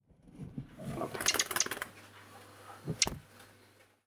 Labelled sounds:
Dusky Warbler (Phylloscopus fuscatus)
- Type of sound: alarm call, call
- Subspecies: fuscatus
- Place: Boerderij Meijendel eo, Meijendel, Wassenaar, ZH, Netherlands
- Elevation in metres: 0
- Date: 2016-10-16 09:30